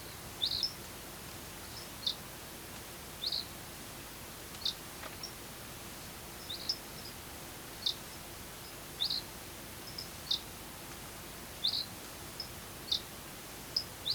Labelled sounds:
Rufous-breasted Chat-Tyrant (Ochthoeca rufipectoralis)